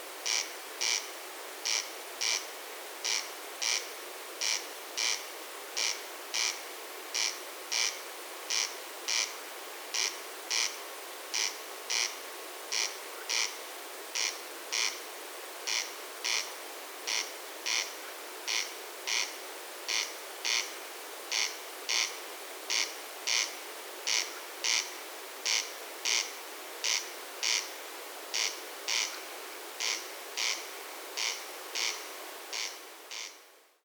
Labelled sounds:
Corn Crake (Crex crex)
- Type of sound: song